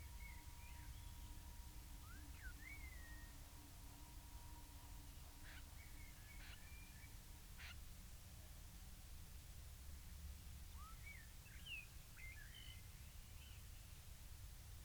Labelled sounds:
Common Snipe (Gallinago gallinago)
- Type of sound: call, flight call
- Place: Ryedale District, (near Helperthorpe), North Yorkshire, England, United Kingdom
- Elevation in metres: 80
- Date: 2020-04-10 05:20